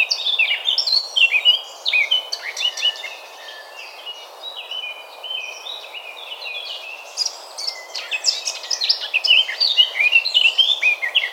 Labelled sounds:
Eurasian Blackcap (Sylvia atricapilla)
- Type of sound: song